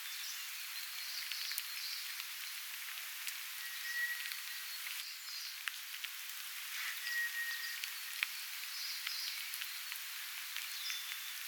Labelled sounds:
White's Thrush (Zoothera aurea)
- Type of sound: song